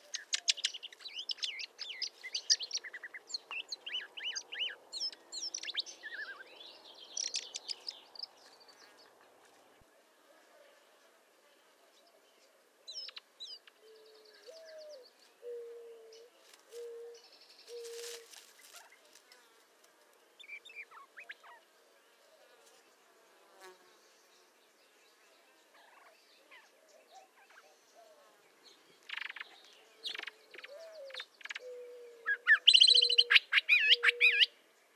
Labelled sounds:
Curve-billed Thrasher (Toxostoma curvirostre)